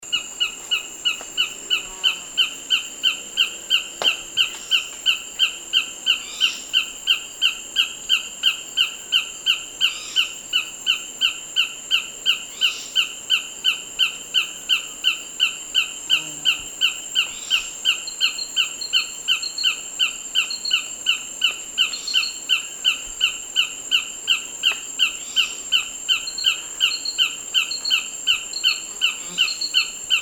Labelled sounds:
Choco Tapaculo (Scytalopus chocoensis)
- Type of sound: song
- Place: Rio Canande Reserve, Esmeraldas, along Votrosa Road, Ecuador
- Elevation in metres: 500
- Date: 2009-07-03 10:50